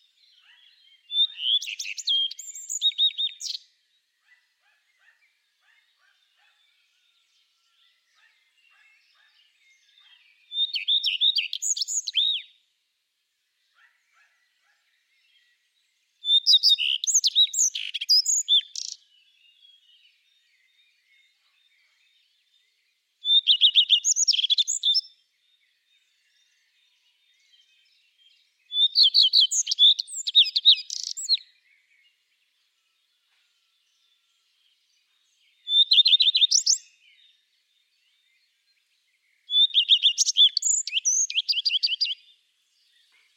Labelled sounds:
Common Redstart (Phoenicurus phoenicurus)
- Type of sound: song